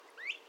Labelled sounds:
Kentish Plover (Charadrius alexandrinus)
- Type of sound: call
- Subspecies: alexandrinus
- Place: Pla de Mallorca (near Muro), Illes Balears, Illes Balears, Spain
- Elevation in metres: 0
- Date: 2018-04-08 18:30